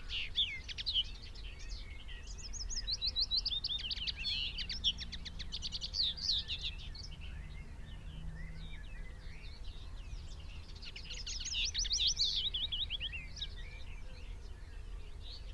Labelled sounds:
Willow Warbler (Phylloscopus trochilus)
- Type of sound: song